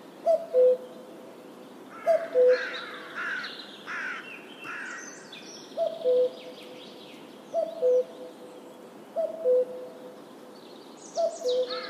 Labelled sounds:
Common Cuckoo (Cuculus canorus)